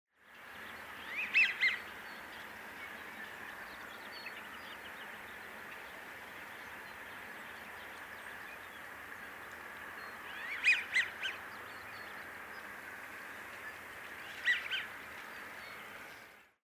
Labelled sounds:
American Wigeon (Mareca americana)
- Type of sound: call
- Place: Tijuana Slough NWR, trail from south end of 5th street, Imperial Beach, California, United States
- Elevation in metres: 0
- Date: 2012-03-22 10:45